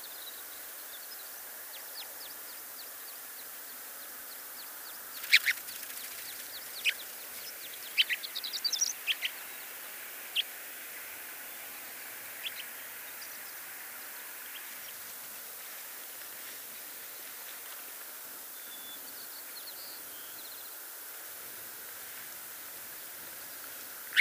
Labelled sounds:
Black Rosy Finch (Leucosticte atrata)